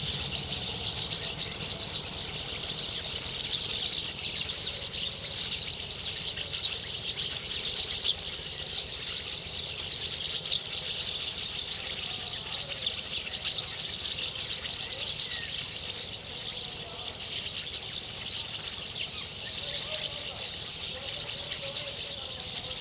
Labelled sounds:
Rosy Starling (Pastor roseus)
- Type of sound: call